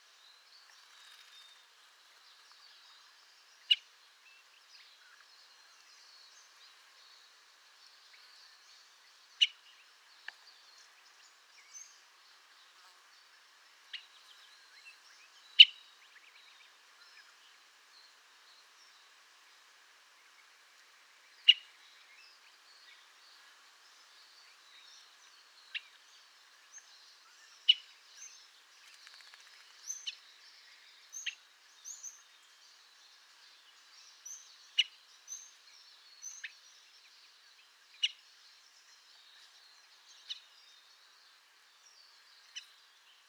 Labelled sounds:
Curve-billed Thrasher (Toxostoma curvirostre)
- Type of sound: begging call